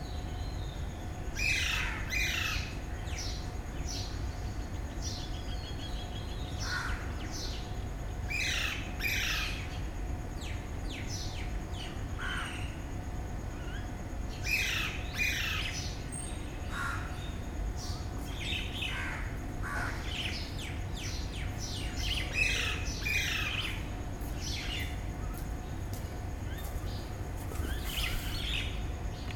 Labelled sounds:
Alexandrine Parakeet (Psittacula eupatria)
- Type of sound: call